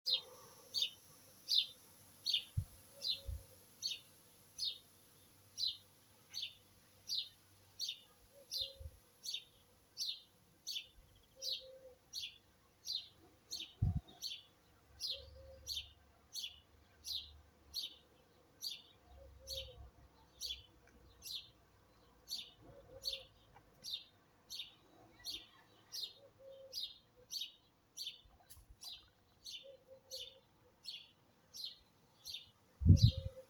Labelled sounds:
House Sparrow (Passer domesticus)
- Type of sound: song
- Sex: male
- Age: adult
- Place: Arrondissement de Chartres (near Chartres), Eure-et-Loir, Centre-Val de Loire, France
- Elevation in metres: 120
- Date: 2021-04-23 18:09
- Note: Le Moineau domestique est l'oiseau commun par excellence. Il est présent dans toute les villes de France et, est majoritairement sédentaire. Originaire d'Europe, il est aujourd'hui présent dans presque la totalité du monde (excepté l'Antarctique). C'est un oiseau peu farouche qui pleinement des Hommes (tel un chat) Il se nourrit de reste de nourriture ou viennent s'approvisionner dans le stock de blé (de quoi facher plus d'un agriculteur). Nos tuiles leurs permettent de faire des bains de soleil et trouve de nombreux endroits pour nicher. Il profite aussi de certains oiseaux pour nicher tel que les hirondelles ou les pics. La suite sera dans un autre enregistrement